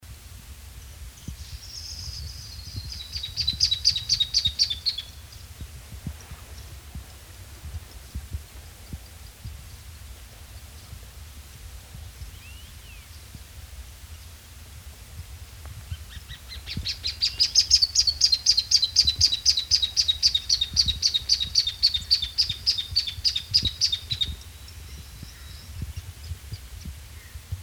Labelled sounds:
Streak-fronted Thornbird (Phacellodomus striaticeps)
- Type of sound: call, calls
- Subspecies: striaticeps
- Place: Salta: Valle Encantado, Argentina
- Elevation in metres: 3090
- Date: 2017-03-19 07:20